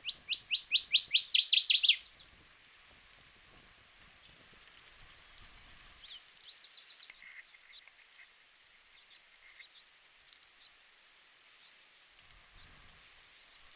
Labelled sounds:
Northern Waterthrush (Parkesia noveboracensis)
- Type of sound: song